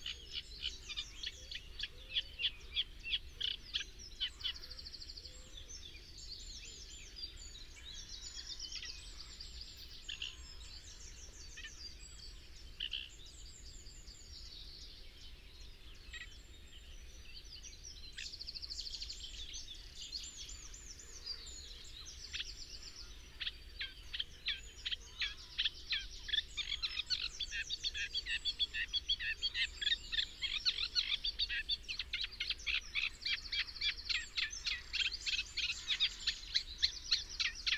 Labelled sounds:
Eurasian Reed Warbler (Acrocephalus scirpaceus)
- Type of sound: song